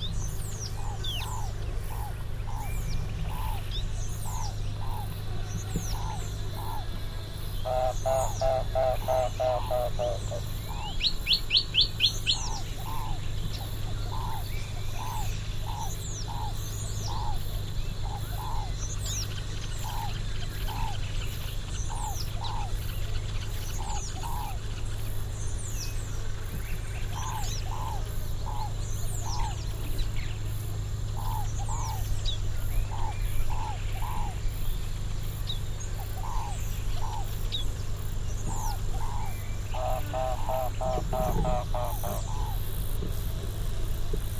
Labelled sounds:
Mangrove Cuckoo (Coccyzus minor)
- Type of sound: song